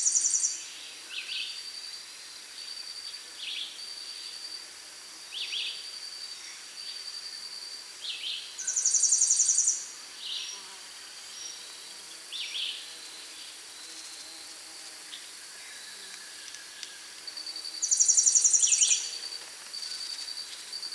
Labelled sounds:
Temminck's Seedeater (Sporophila falcirostris)
- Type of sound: song